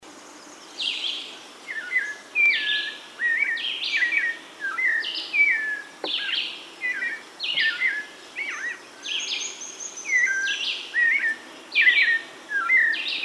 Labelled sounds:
White-necked Thrush (Turdus albicollis)
- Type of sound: song
- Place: Cavernas do Peruaçu National Park, Brazil
- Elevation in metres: 800
- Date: 1999-12-19 11:48